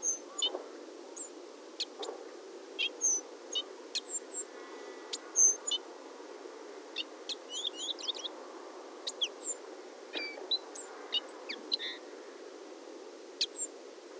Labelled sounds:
Corsican Finch (Carduelis corsicana)